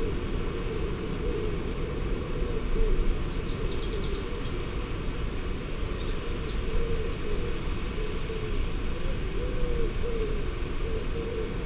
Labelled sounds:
Spotted Flycatcher (Muscicapa striata)